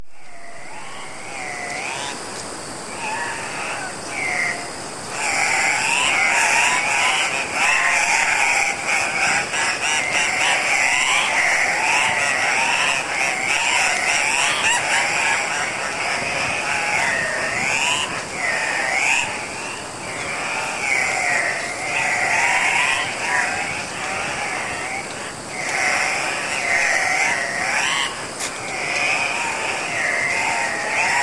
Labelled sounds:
Andean Cock-of-the-rock (Rupicola peruvianus)
- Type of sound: song
- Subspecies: aequatorialis
- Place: San Francisco de Borja (Virgilio Davila), Quijos, Napo, Ecuador
- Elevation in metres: 1700
- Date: 2020-08-23 17:30
- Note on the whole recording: About 15 males leking at forest edge tall trees. Display ground quite close to the road. All birds seen from the road